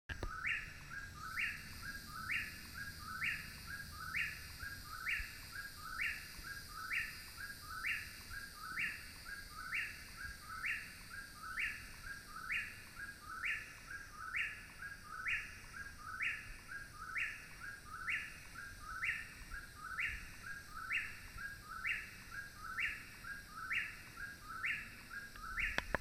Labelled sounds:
Eastern Whip-poor-will (Antrostomus vociferus)
- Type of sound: song
- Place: Joe Kurz WMA (Lodge and vicinity), Georgia, United States
- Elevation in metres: 220
- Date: 2017-05-26 21:00